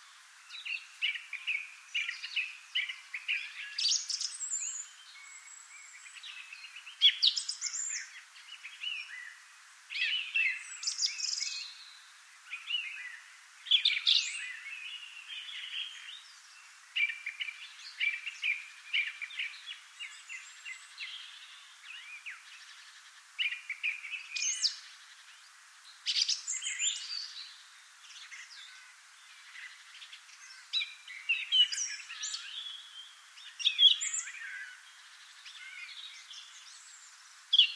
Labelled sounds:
Song Thrush (Turdus philomelos)
- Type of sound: song